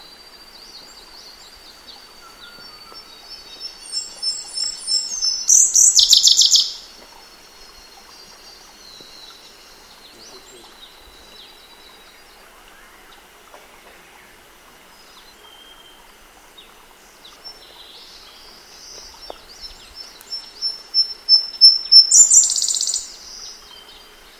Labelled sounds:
Indian Blue Robin (Larvivora brunnea)
- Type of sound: song
- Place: Foping Nature Reserve, Qinling Mountains, Shaanxi, China
- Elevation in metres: 1600
- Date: 2015-05-27 10:00